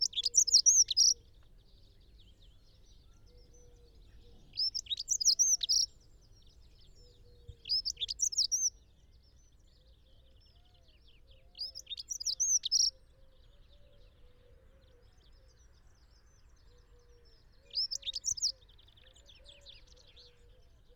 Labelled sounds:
Dunnock (Prunella modularis)
- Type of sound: song
- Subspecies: occidentalis
- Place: Ryedale District (near Helperthorpe), North Yorkshire, England, United Kingdom
- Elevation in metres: 80
- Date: 2018-03-21 05:35